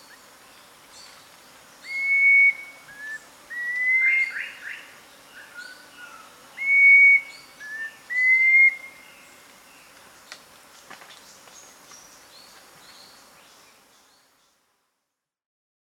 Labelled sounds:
Chestnut-breasted Cuckoo (Cacomantis castaneiventris)
- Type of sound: call